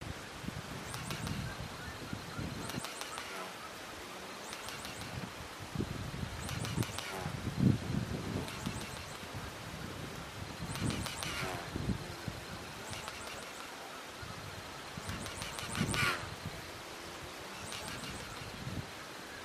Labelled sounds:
Amethyst Woodstar (Calliphlox amethystina)
- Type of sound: call, song
- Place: São Roque de Minas, Minas Gerais, Brazil
- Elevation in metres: 850
- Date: 2013-05-06 10:00